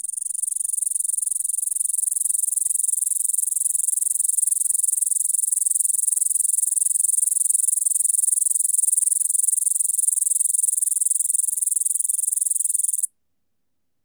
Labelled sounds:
Upland Green Bush-cricket (Tettigonia cantans)
- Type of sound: calling song